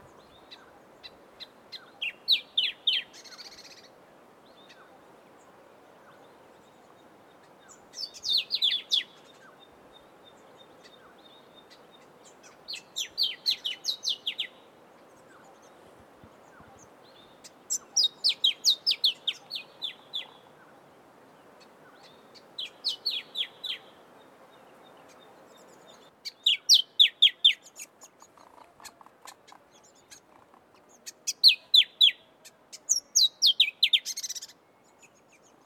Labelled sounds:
Grey Sunbird (Cyanomitra veroxii)
- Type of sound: song
- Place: Kariega Game Reserve Eastern Cape (near Kenton-on-Sea), Western District, Eastern Cape, South Africa
- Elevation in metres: 10
- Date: 2021-09-04 08:00